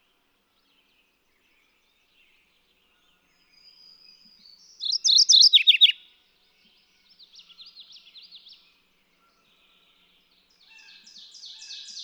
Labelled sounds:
Mourning Warbler (Geothlypis philadelphia)
- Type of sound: song